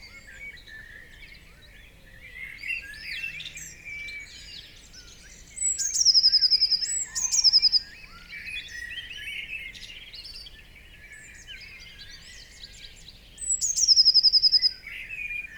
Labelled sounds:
Eurasian Blue Tit (Cyanistes caeruleus)
- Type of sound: call